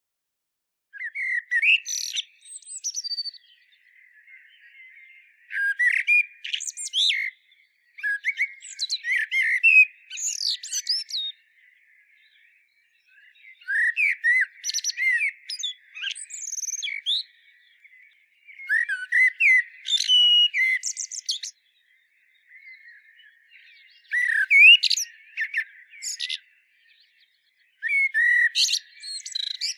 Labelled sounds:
Common Blackbird (Turdus merula)
- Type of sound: song
- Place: Neuve-Église, Bas-Rhin, Grand Est, France
- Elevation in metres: 300
- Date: 2017-04-18 05:56